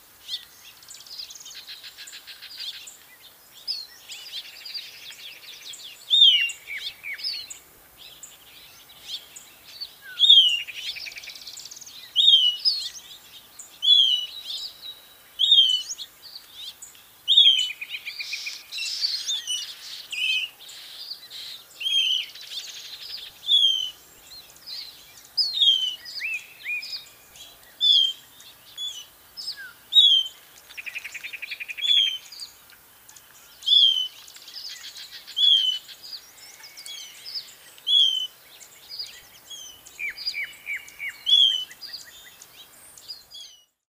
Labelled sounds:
Say's Phoebe (Sayornis saya)